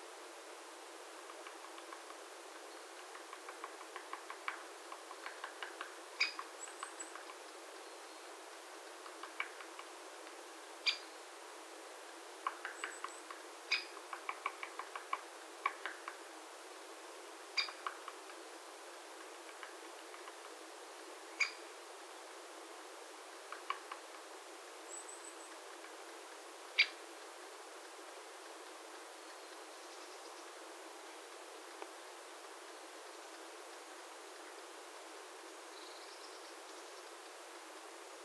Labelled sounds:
Great Spotted Woodpecker (Dendrocopos major)